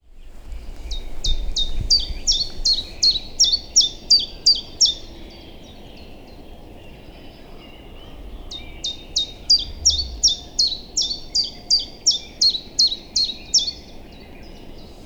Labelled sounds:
Common Chiffchaff (Phylloscopus collybita)
- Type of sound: song
- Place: Tarnowa Łąka - Fields, leszczyński, Greater Poland Voivodeship, Poland
- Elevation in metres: 80
- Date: 2022-04-19 5:59
- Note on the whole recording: Bird first singing from the canopy of a tree in a small copse surrounded by fields. After 1:53 the bird flew down to a ditch and sang the last phrase while skulking in the reeds. No edits. Zoom F3 + Rode NTG5